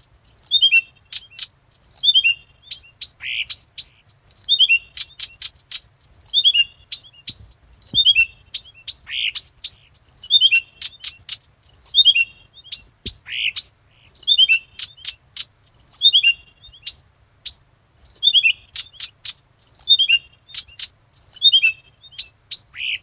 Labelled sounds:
Blyth's Reed Warbler (Acrocephalus dumetorum)